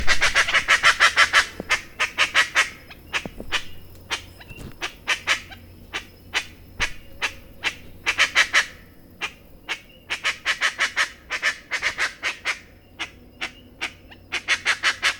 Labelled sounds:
Speckled Chachalaca (Ortalis guttata)
- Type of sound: call
- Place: Coroico, La Paz, BO, Bolivia
- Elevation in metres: 1800
- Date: 2005-11-23 09:00
- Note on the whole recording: track T465. Habitat: Garden. Weather: ?. Perch height: 10m. Distance to observer: 5m. Id-ed by: Voice+Sight. Sex of main vocalizer: pair?. Number vocalizing: 2